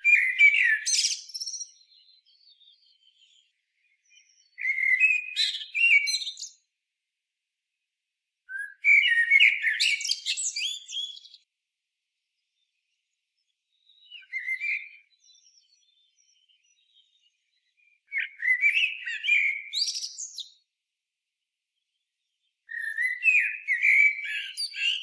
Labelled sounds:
Common Blackbird (Turdus merula)
- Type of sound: song